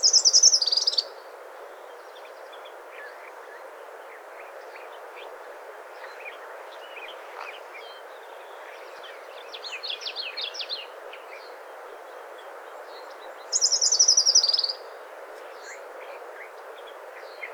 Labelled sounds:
Orange-crowned Warbler (Leiothlypis celata)
- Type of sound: song